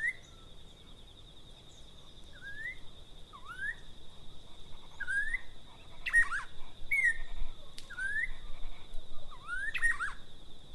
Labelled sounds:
Rosy Thrush-tanager (Rhodinocichla rosea)